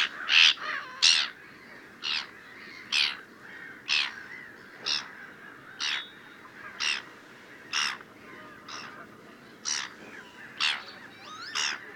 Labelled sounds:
Black-headed Gull (Chroicocephalus ridibundus)
- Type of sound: call